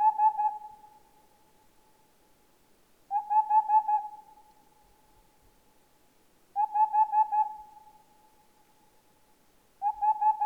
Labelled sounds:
Boreal Owl (Aegolius funereus)
- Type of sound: song